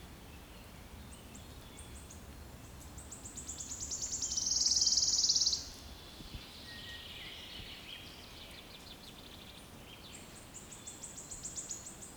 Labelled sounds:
Wood Warbler (Phylloscopus sibilatrix)
- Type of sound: song